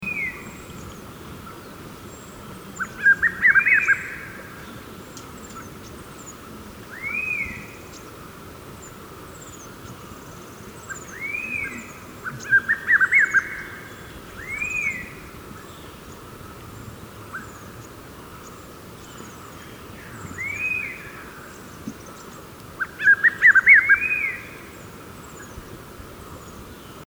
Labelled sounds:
Lesser Cuckoo (Cuculus poliocephalus)
- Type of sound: song
- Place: Lama Camp, near Eaglenest WLS, Arunachal Pradesh, India
- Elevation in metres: 2400
- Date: 2019-04-22 06:30